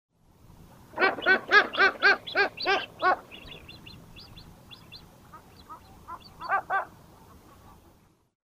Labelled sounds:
Kelp Goose (Chloephaga hybrida)
- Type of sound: alarm call
- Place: Ushuaia (Bahia Los Cauquenes), Tierra del Fuego, Argentina., Argentina
- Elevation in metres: 1
- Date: 2008-01-31 10:00